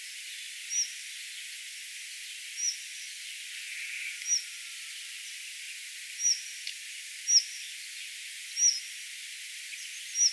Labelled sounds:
Madagascar Stonechat (Saxicola sibilla)